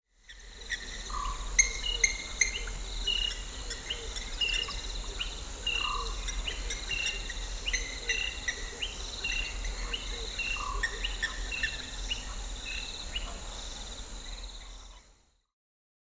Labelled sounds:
Greater Honeyguide (Indicator indicator)
- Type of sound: song
- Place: Limpopo River, Botswana
- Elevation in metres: 550
- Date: 2023-09-04 18:30
- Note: Recorded at night along the Limpopo River